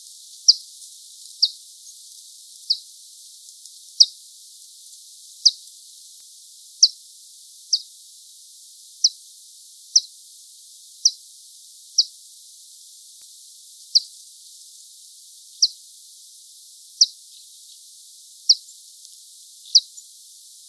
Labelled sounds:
Rufous-collared Sparrow (Zonotrichia capensis)
- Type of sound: call